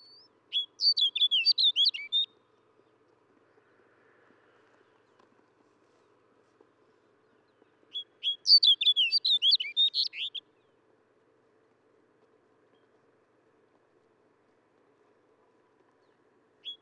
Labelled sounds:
Snow Bunting (Plectrophenax nivalis)